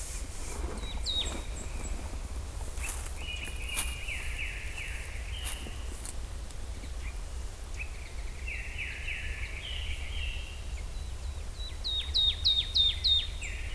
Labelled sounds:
Marsh Tit (Poecile palustris)
- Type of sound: song